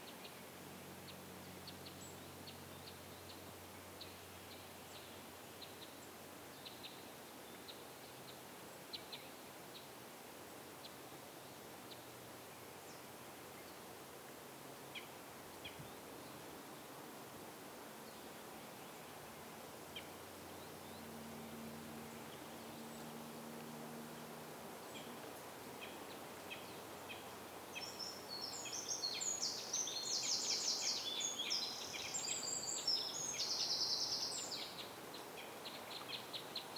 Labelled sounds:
Red Crossbill (Loxia curvirostra)
- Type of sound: call, flight call
- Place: Naturpark Stromberg-Heuchelberg, Baden-Württemberg, Germany
- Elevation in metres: 300
- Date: 2016-03-20
- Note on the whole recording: Patch of fir trees in mixed forest. Early afternoon